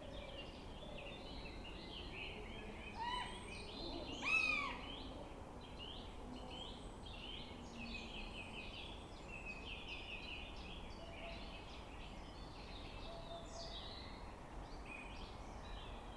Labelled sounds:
Northern Goshawk (Accipiter gentilis)
- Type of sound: call